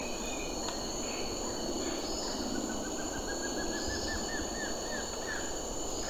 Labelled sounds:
Greyish Mourner (Rhytipterna simplex)
- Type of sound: call
- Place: Tabajos tracks, Sao Gabriel da Cachoeira, Amazonas, Brazil
- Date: 2006-07-22 08:30
- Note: ID certainty 100%. (Archiv. tape 393 side A track 18 seq. A)